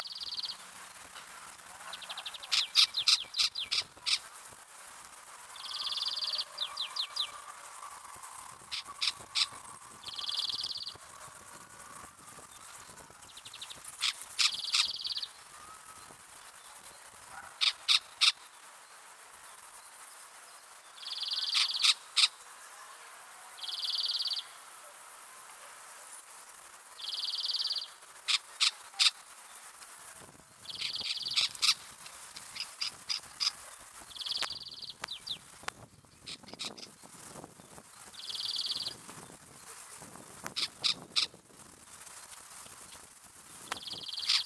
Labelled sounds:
Red-backed Shrike (Lanius collurio)
- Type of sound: begging call, call
- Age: juvenile
- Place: Verkių seniūnija (near Vilnius), Vilniaus miesto savivaldybė, Vilnius County, Lithuania
- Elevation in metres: 110
- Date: 2014-07-05 16:57
- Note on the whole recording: Two juveniles in a bush in an open area